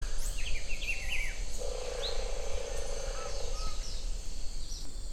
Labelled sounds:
Rufous-headed Woodpecker (Celeus spectabilis)
- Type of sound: drumming
- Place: Lago Sandoval, Madre de Dios, Peru
- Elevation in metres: 200
- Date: 2012-12-03 11:00